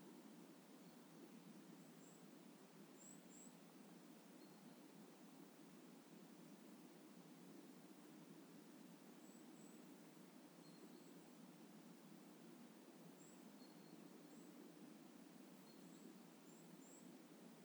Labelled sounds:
Goldcrest (Regulus regulus)
- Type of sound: call